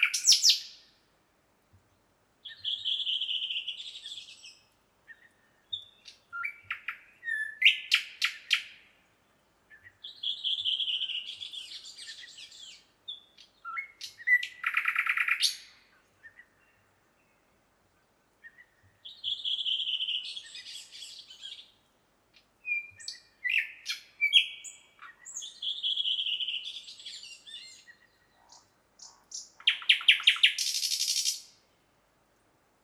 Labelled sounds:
Thrush Nightingale (Luscinia luscinia)
- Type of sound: song